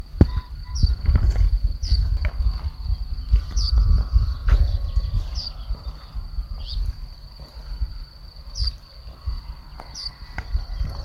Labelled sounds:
Corn Bunting (Emberiza calandra)
- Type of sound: call
- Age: adult
- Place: Coudray, Mayenne, Pays de la Loire, France
- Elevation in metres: 70
- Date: 2021-06-02 20:00